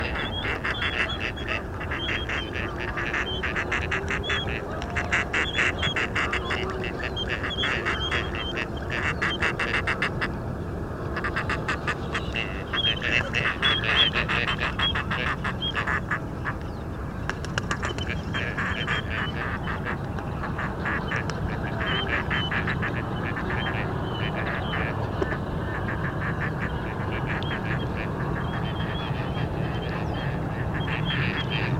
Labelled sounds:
Gadwall (Mareca strepera)
- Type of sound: call
- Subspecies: strepera
- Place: Montfoort, Montfoort, Utrecht, Netherlands
- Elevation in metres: 0
- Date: 2021-10-10 10:00
- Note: Five males chasing a female during flight on a nice sunny September day